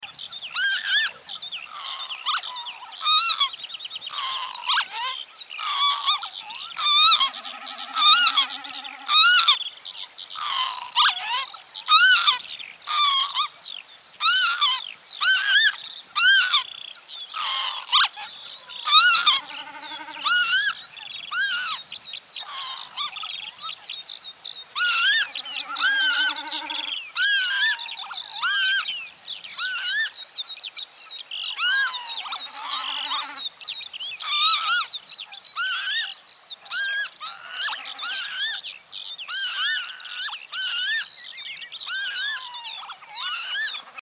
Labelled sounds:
Northern Lapwing (Vanellus vanellus)
- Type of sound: call
- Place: Baatsagaan Lake, Bayankhongor, Mongolia
- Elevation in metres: 1400
- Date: 2017-05-29 07:02